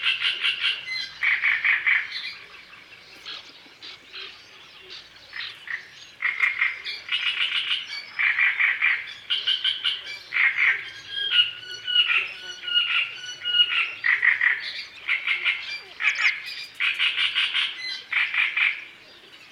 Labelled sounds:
Great Reed Warbler (Acrocephalus arundinaceus)
- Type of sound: song